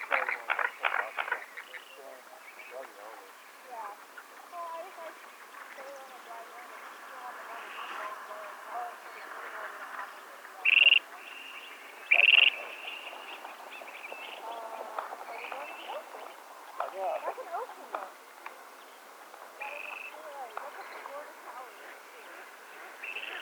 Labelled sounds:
Western Grebe (Aechmophorus occidentalis)
- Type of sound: song